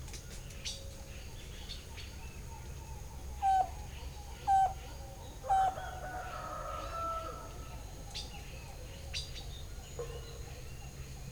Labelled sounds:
Amazonian Antpitta (Hylopezus berlepschi)
- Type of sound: song